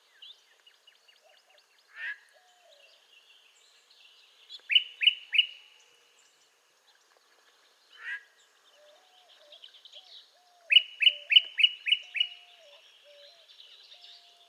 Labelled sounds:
Yellow-breasted Chat (Icteria virens)
- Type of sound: song